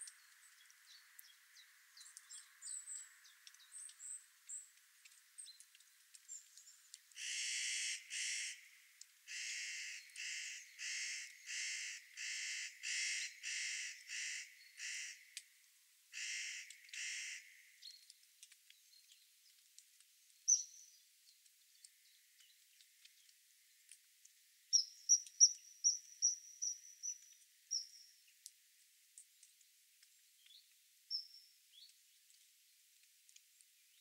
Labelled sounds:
Common Kingfisher (Alcedo atthis)
- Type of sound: call